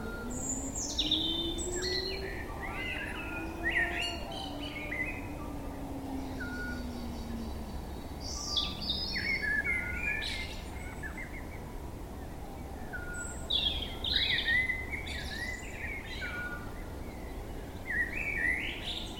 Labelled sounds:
Eurasian Scops Owl (Otus scops)
- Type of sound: song